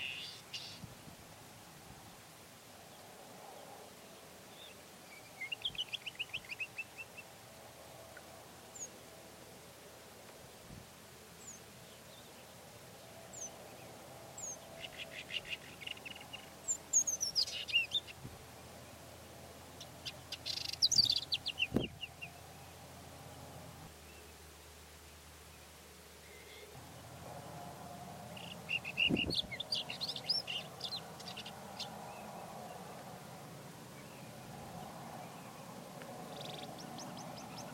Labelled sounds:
Sabota Lark (Calendulauda sabota)
- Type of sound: mimicking